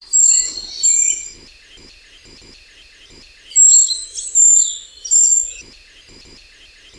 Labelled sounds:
Eurasian Treecreeper (Certhia familiaris)
- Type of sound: call
- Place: Kirkonkylä, Luhanka, Central Finland, Finland
- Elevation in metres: 80
- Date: 2007-04-19 07:00